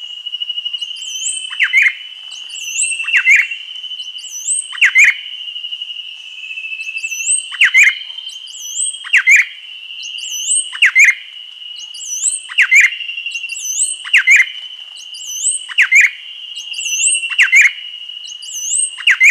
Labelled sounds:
Grey-breasted Wood Wren (Henicorhina leucophrys)
- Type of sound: song